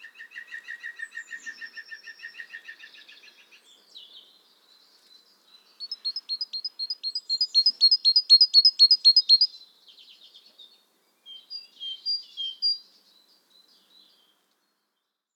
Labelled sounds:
Great Tit (Parus major)
- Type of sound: song